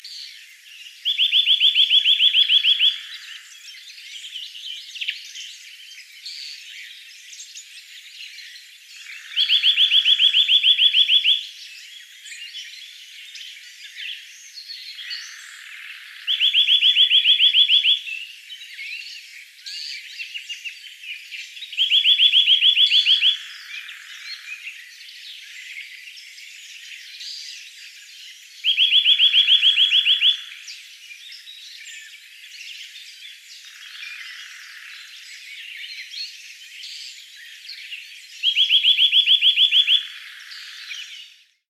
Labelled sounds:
Eurasian Nuthatch (Sitta europaea)
- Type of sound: call
- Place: Ins, Erlach District, Canton of Bern, Switzerland
- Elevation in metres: 460
- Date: 2014-03-18 11:00